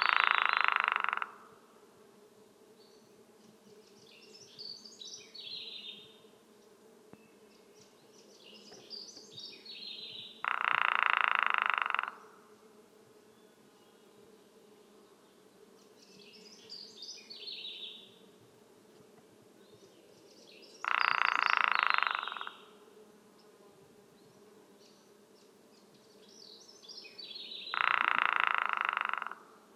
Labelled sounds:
Hairy Woodpecker (Leuconotopicus villosus)
- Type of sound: drumming